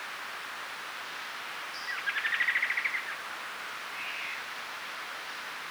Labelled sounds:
Large-billed Antwren (Herpsilochmus longirostris)
- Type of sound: subsong
- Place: Rio Sucuriú, Três Lagoas, Mato Grosso do Sul, Brazil
- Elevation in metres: 290
- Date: 1994-04-02 09:10
- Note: DCB 044-6